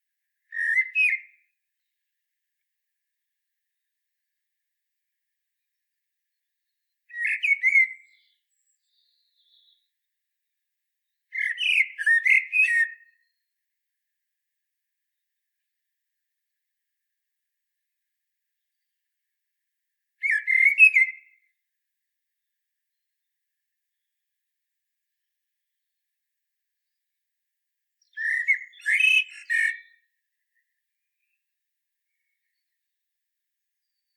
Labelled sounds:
Common Blackbird (Turdus merula)
- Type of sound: song